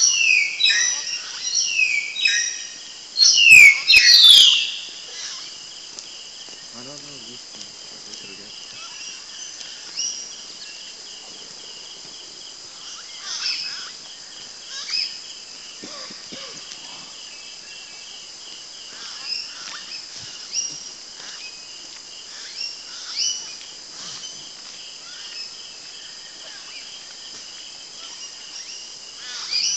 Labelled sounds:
Southern Hill Myna (Gracula indica)
- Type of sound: call